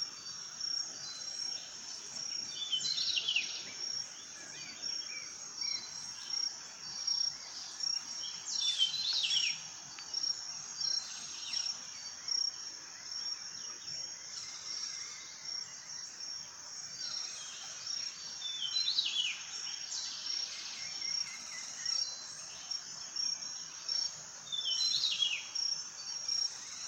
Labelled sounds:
Rufous-breasted Wren (Pheugopedius rutilus)
- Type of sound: song